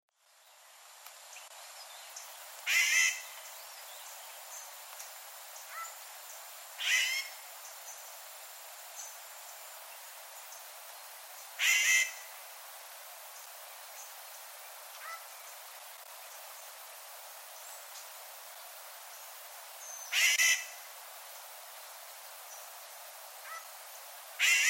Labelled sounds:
Mexican Cacique (Cassiculus melanicterus)
- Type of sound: call
- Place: La Noria Road, Sinaloa, Mexico
- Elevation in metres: 130
- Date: 2008-12-28 07:00